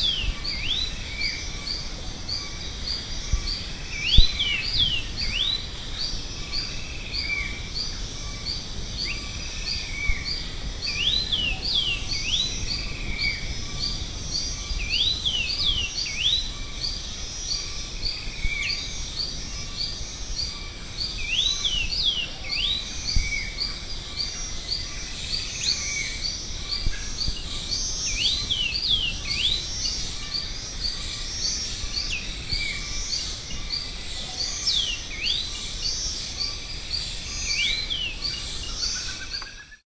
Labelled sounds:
White-winged Shrike-Tanager (Lanio versicolor)
- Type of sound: song